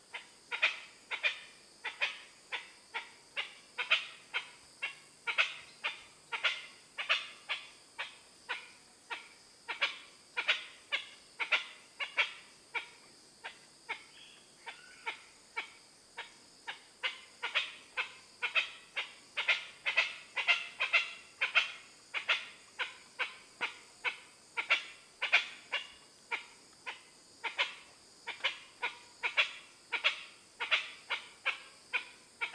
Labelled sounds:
Brown-mandibled Aracari (Pteroglossus mariae)
- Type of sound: call